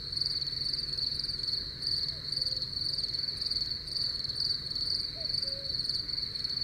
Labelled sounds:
Common Cuckoo (Cuculus canorus)
- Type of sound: nocturnal flight call
- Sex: male
- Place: Saint-Junien, Haute-Vienne, Nouvelle-Aquitaine, France
- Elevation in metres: 220
- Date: 2022-05-11 23:10